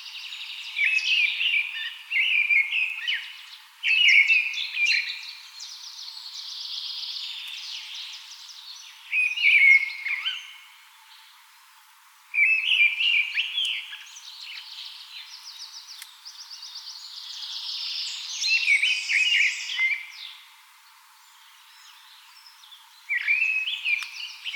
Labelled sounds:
Mistle Thrush (Turdus viscivorus)
- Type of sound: song